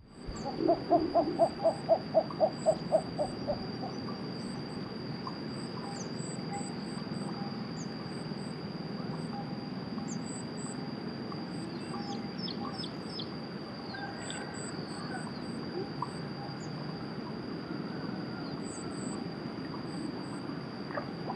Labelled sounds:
Cinnamon Bittern (Ixobrychus cinnamomeus)
- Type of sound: flight call, song
- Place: Nong Pen, Vientiane Prefecture, Laos
- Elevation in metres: 170
- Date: 2021-07-18 08:15